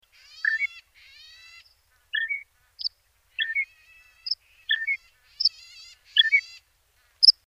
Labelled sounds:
Great Grey Shrike (Lanius excubitor)
- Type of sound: call, song
- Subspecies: excubitor
- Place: Gmina Mogielnica, Grójec County, Masovian Voivodeship, Poland
- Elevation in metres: 120
- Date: 2014-02-23 11:00